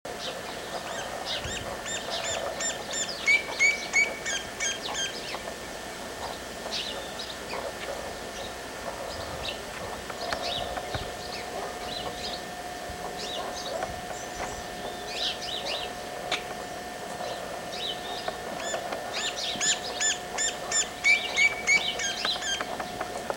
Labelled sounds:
Campo Flicker (Colaptes campestris)
- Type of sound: song
- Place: Estância Santa Maria - Jaguarão, Rio Grande do Sul, Brazil
- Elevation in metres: 25